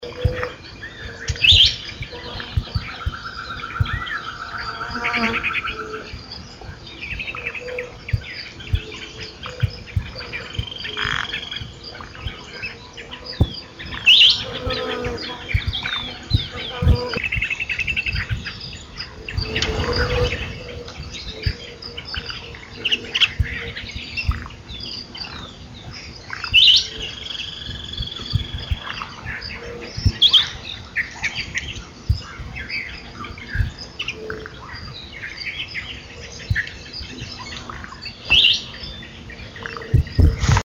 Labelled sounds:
Andean Tinamou (Nothoprocta pentlandii)
- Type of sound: call
- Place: Refugio de Vida Silvestre Laquipampa, Peru
- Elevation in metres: 300
- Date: 2008-07-12 8:00